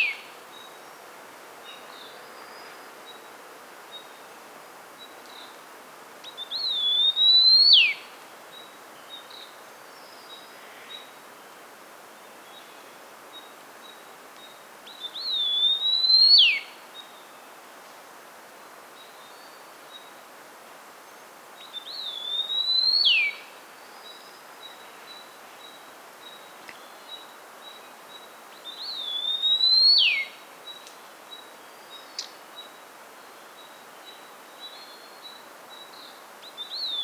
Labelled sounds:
Sunda Bush Warbler (Horornis vulcanius)
- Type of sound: song